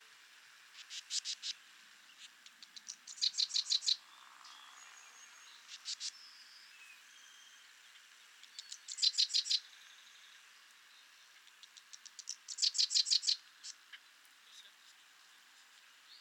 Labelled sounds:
Grass Wren (Cistothorus platensis)
- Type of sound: call, song
- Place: Parque Ecológico de Xochimilco, Mexico
- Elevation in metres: 2200
- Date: 2021-06-11 11:00